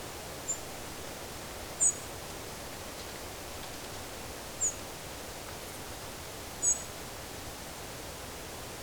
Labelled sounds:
European Robin (Erithacus rubecula)
- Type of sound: nocturnal flight call
- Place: Arrondissement de Montbard (near Chassey), Côte-d'Or, Bourgogne-Franche-Comté, France
- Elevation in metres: 320
- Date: 2022-10-11 23:54